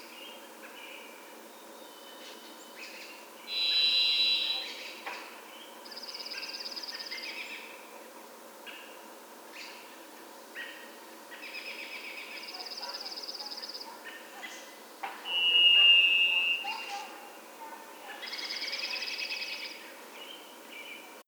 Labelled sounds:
Varied Thrush (Ixoreus naevius)
- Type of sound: song